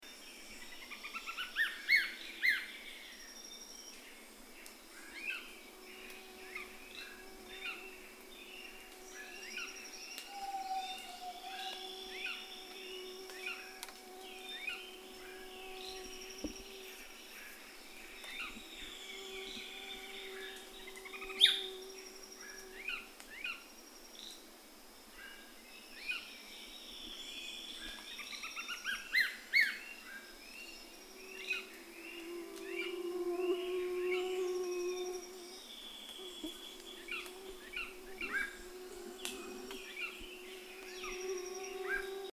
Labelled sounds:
Greyish Mourner (Rhytipterna simplex)
- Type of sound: song
- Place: Santos, São Paulo, Brazil
- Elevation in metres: 100
- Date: 2016-09-07 09:30